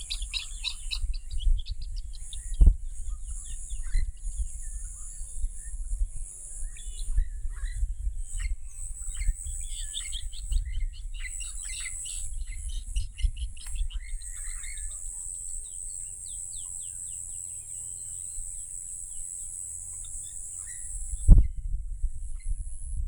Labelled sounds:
Northern Jacana (Jacana spinosa)
- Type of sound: call